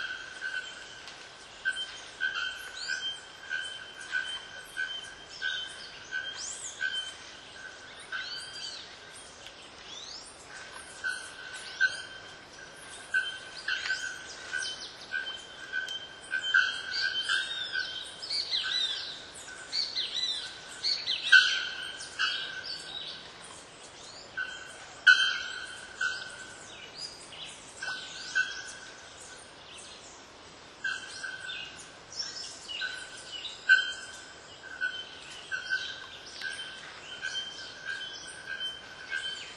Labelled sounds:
Bare-throated Bellbird (Procnias nudicollis)
- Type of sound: song